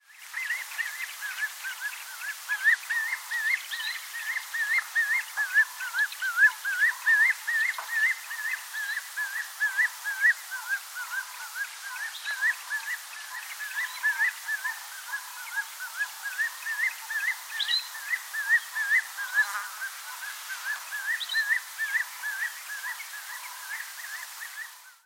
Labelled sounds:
Crowned Eagle (Stephanoaetus coronatus)
- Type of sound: call, display
- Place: Between Port Alfred and Grahamstown, Eastern Cape, South Africa
- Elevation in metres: 320
- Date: 2018-10-23 09:28